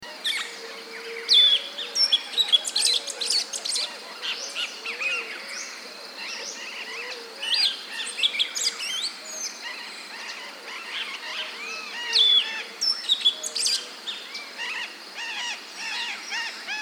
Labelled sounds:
Yellow-legged Thrush (Turdus flavipes)
- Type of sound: song
- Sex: male
- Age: adult
- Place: Reserva Ecológica dos Petroleiros, Tinguá, Nova Iguaçu, RJ, Brazil
- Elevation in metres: 80
- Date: 2020-09-07 06:30